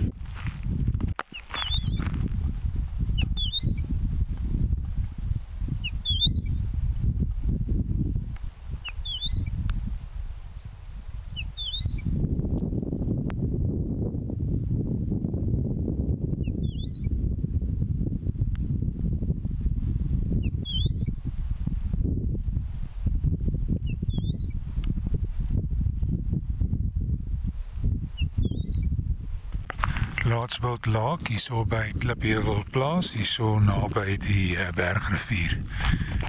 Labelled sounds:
Large-billed Lark (Galerida magnirostris)
- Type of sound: call